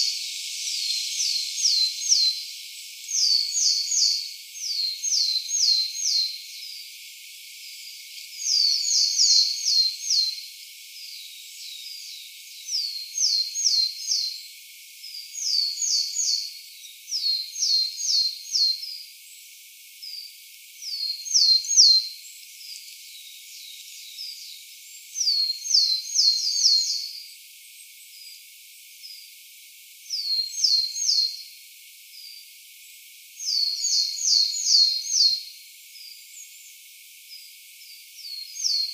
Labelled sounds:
Willow Tit (Poecile montanus)